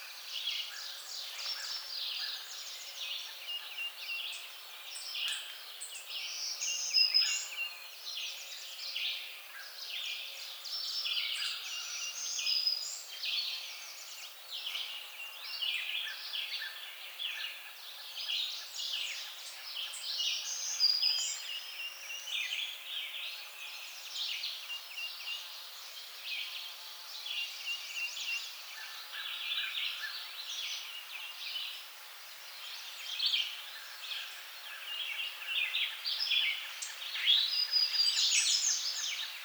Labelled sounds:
Black-throated Green Warbler (Setophaga virens)
- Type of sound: song
- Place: GWNF, Road 374, Shenandoah County, Virginia, United States
- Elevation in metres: 650
- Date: 2023-05-15 11:05